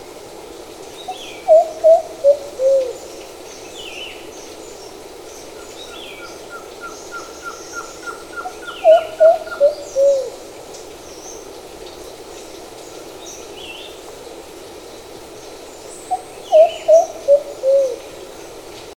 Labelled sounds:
Plumbeous Pigeon (Patagioenas plumbea)